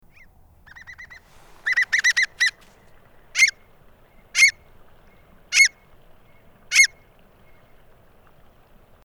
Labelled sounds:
Andean Flicker (Colaptes rupicola)
- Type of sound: call
- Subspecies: puna
- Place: Milloc Bog, Junin, Peru
- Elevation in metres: 4750
- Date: 2011-03-16 08:45
- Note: calls from one of a pair as the other flew over it